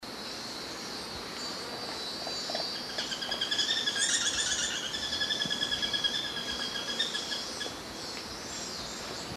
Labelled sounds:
Red-stained Woodpecker (Veniliornis affinis)
- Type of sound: call, song
- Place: Estação Ecológica de Murici, Murici, Alagoas, Brazil
- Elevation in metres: 580
- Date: 2002-10-12 10:33
- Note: DCB 431-5c